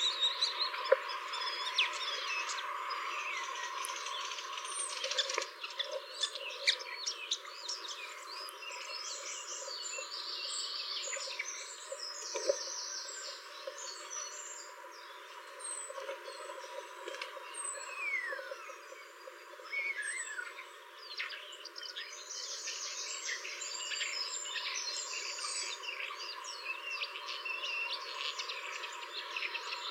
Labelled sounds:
Common Starling (Sturnus vulgaris)